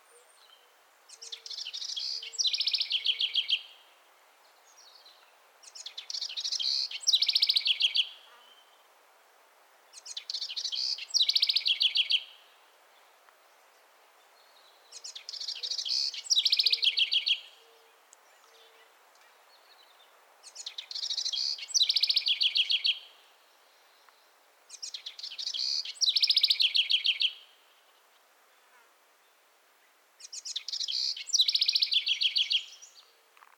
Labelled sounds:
House Wren (Troglodytes aedon)
- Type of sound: song